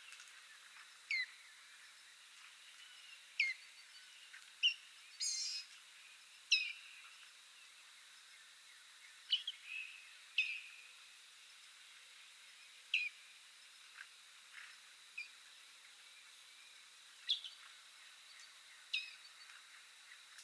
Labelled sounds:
Blue-grey Gnatcatcher (Polioptila caerulea)
- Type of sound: call, bill snaps
- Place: Tosohatchee Wildlife Management Area, Orange County, Florida, United States
- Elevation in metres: 10
- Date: 2014-04-01 09:01